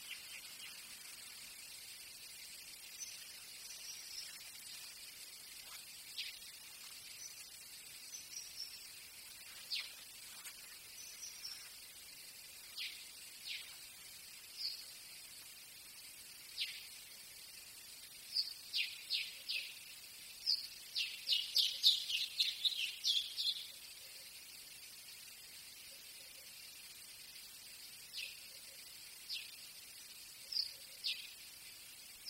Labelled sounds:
Bornean Whistler (Pachycephala hypoxantha)
- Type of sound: call, song
- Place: Mount Kinabalu, Bukit Ular trail, Sabah, Borneo, Malaysia
- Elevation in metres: 1900
- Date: 2015-04-09 08:30